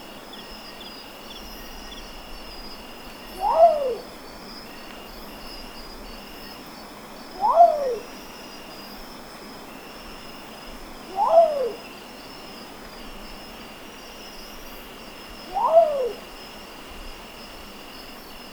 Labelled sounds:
Long-tailed Potoo (Nyctibius aethereus)
- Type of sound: canto